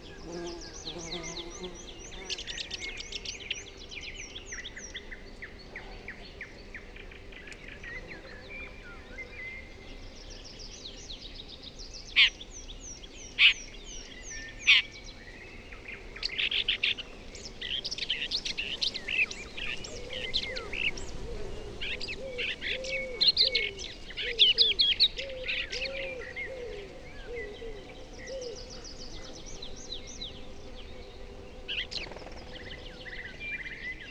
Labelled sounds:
Red-backed Shrike (Lanius collurio)
- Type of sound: song